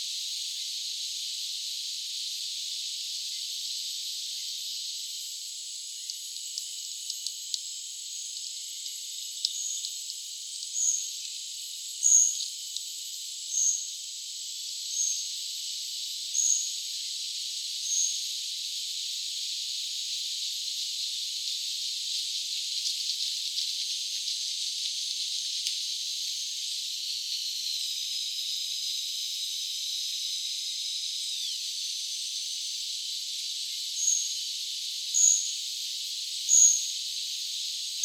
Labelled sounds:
Blue-eared Kingfisher (Alcedo meninting)